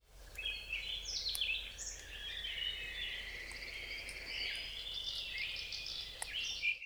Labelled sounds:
Swinhoe's Snipe (Gallinago megala)
- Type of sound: song
- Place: Mirnoye, Turukhansky District, Krasnoyarsk Krai, Russian Federation
- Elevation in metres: 20
- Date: 2017-05-31 23:30